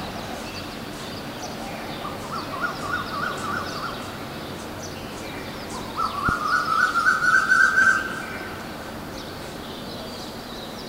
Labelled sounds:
Asian Koel (Eudynamys scolopaceus)
- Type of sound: song